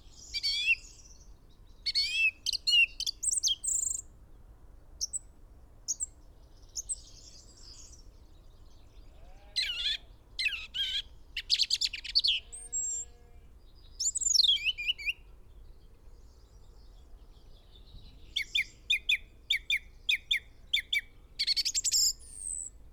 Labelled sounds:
Song Thrush (Turdus philomelos)
- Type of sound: song